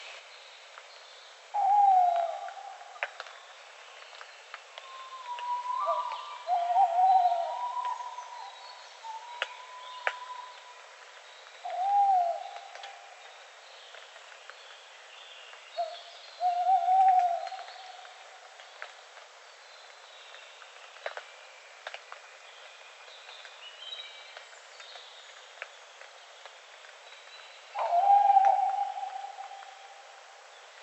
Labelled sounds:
Tawny Owl (Strix aluco)
- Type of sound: call, song
- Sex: female, male
- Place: Fischach (near Augsburg), Schwaben, Bayern, Germany
- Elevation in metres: 500
- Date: 2016-06-26 04:00
- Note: in mixed forest --sound was trapped .(hab.2b) ...vielen dank an 'katha u. max', die meinen recorder vorort brachten!